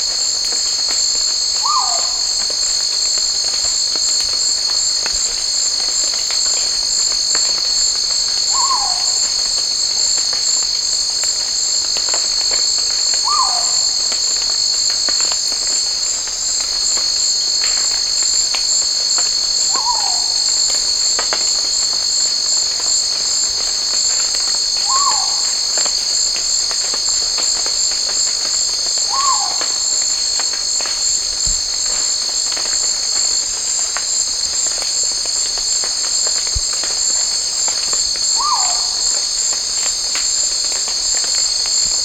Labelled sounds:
Tawny-bellied Screech Owl (Megascops watsonii)
- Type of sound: call